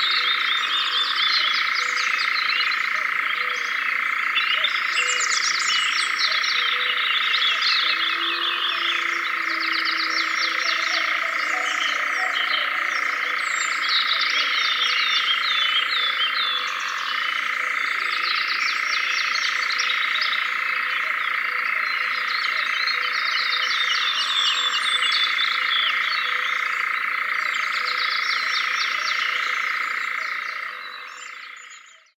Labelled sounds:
European Nightjar (Caprimulgus europaeus)